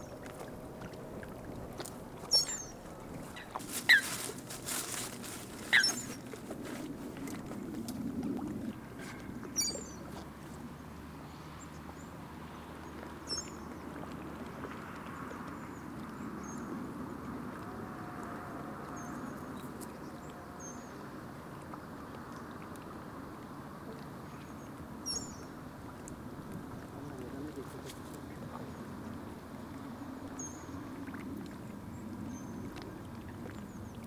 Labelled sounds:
Ring-billed Gull (Larus delawarensis)